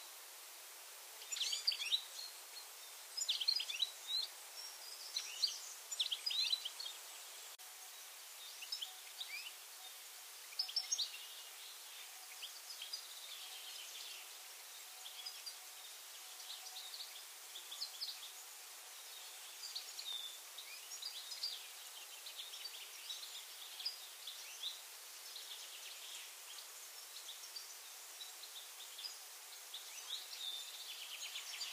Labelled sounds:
European Goldfinch (Carduelis carduelis)